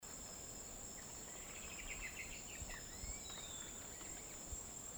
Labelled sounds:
Plain-brown Woodcreeper (Dendrocincla fuliginosa)
- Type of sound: song
- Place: 9.5km NW Pedro Vicente Maldonado, Pichincha, Ecuador
- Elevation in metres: 410
- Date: 1997-07-18 09:00
- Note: Natural song of unseen bird with birds following antswarm